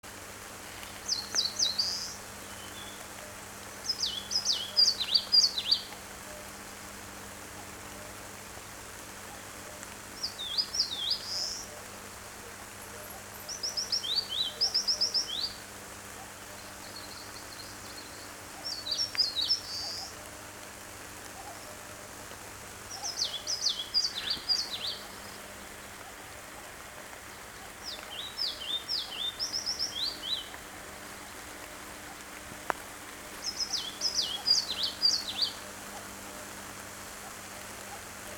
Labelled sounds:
Eastern Crowned Warbler (Phylloscopus coronatus)
- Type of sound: song
- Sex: male
- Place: Gornyy Khutor, Chernigovskiy rayon, Primorskiy kray, Russian Federation
- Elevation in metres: 180
- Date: 2015-05-18 08:30